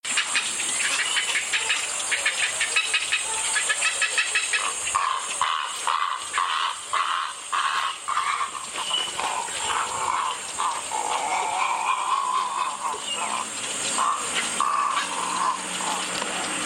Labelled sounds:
Black-headed Heron (Ardea melanocephala)
- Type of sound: call
- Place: Port Elizabeth, Port Elizabeth, Eastern Cape, South Africa
- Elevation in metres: 10
- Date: 2015-10-31 12:30
- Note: Birds recorded in a large heronry in very tall trees in a small riverside village in spring. Other species nesting in trees there were Western Cattle Egret, Black-crowned Night-heron and Little Egret